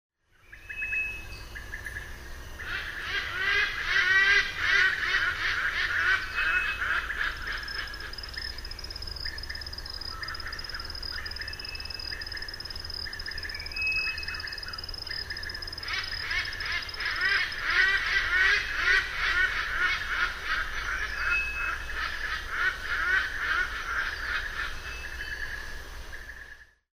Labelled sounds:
Black-and-white-casqued Hornbill (Bycanistes subcylindricus)